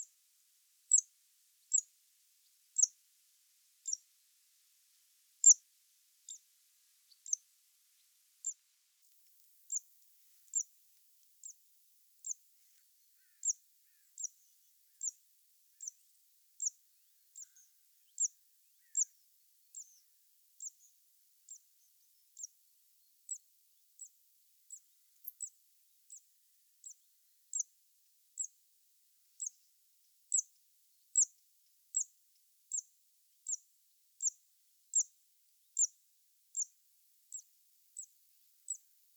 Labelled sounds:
Zitting Cisticola (Cisticola juncidis)
- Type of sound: song